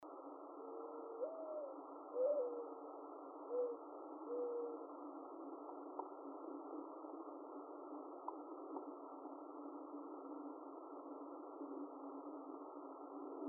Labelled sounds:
Mourning Dove (Zenaida macroura)
- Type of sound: song
- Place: Riviera Rd, backyard, United States
- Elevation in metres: 320
- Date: 2015-07-10